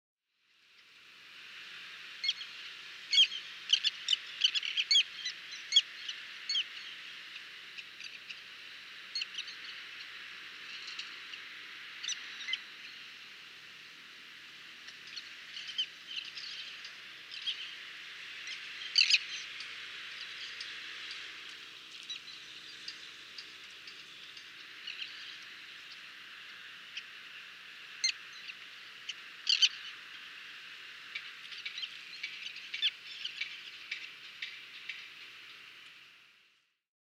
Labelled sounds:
Roseate Tern (Sterna dougallii)
- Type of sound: call
- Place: Nago harbour, Okinawa, Japan
- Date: 2015-05-27 16:30